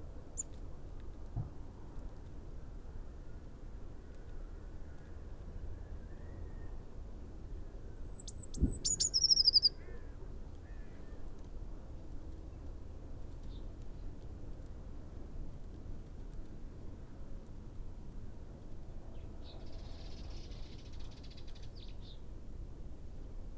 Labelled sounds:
Eurasian Blue Tit (Cyanistes caeruleus)
- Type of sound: call